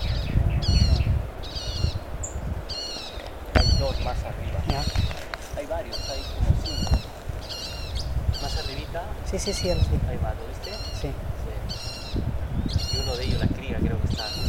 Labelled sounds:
Yellow-faced Parrotlet (Forpus xanthops)
- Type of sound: begging calls?